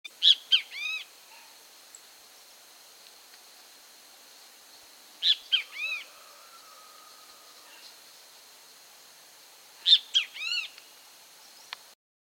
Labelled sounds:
Great Kiskadee (Pitangus sulphuratus)
- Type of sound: song
- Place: Belo Oriente, Minas Gerais, Brazil
- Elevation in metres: 260
- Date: 2013-08-09 12:30